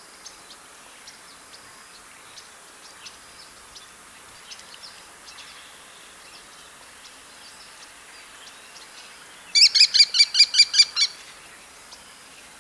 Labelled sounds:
American Kestrel (Falco sparverius)
- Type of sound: call